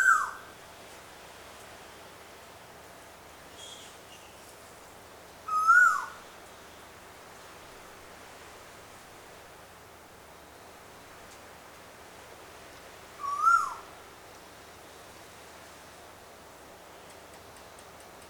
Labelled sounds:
Asian Koel (Eudynamys scolopaceus)
- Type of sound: call